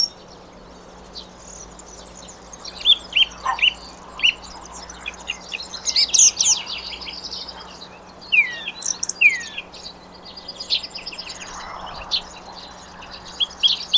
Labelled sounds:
Song Thrush (Turdus philomelos)
- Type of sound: song